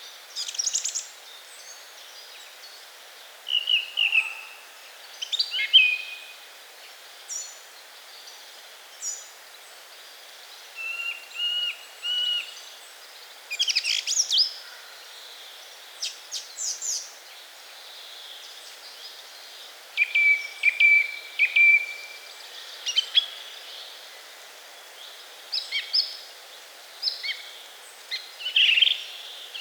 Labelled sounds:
Song Thrush (Turdus philomelos)